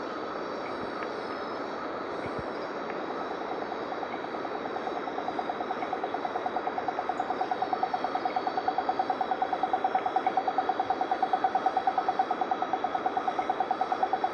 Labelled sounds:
Black-capped Screech Owl (Megascops atricapilla)